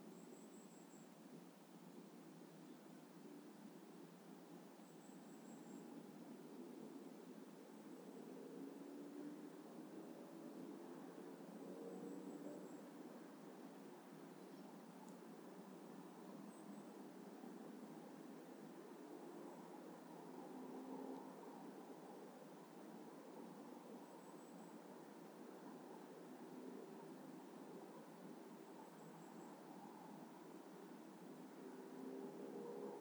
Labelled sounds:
Goldcrest (Regulus regulus)
- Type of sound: call